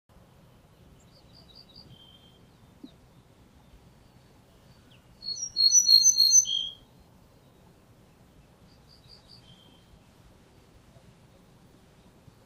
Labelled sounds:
Ortolan Bunting (Emberiza hortulana)
- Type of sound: song
- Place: Dahme-Spreewald (near Heidesee), Brandenburg, Germany
- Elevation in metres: 50
- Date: 2015-05-06 06:55